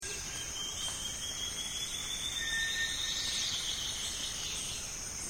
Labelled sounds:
Band-tailed Antbird (Hypocnemoides maculicauda)
- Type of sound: song
- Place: Peru Sachavacayoc Lodge, Tambopata, Peru
- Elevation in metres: 270
- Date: 2003-10-11 6:00